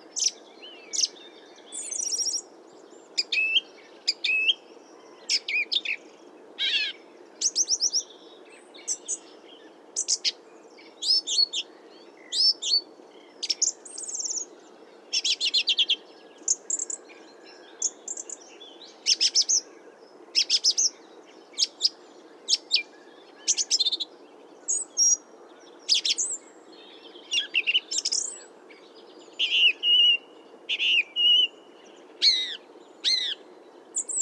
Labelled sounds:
Song Thrush (Turdus philomelos)